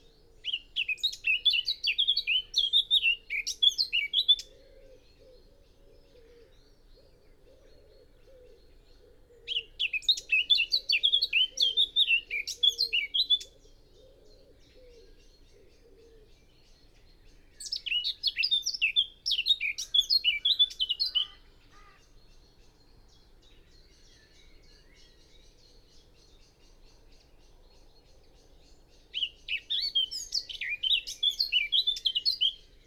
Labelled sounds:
Eurasian Blackcap (Sylvia atricapilla)
- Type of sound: song